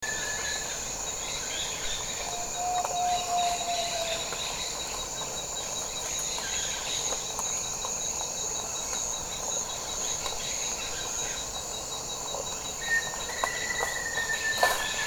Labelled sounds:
Thrush-like Antpitta (Myrmothera campanisona)
- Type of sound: song
- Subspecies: minor
- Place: Purus River, Boca do Acre, State of Amazonas, Brazil
- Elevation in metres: 150
- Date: 2016-05-21 06:00
- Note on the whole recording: FCF01691 - Fonoteca Casa da Floresta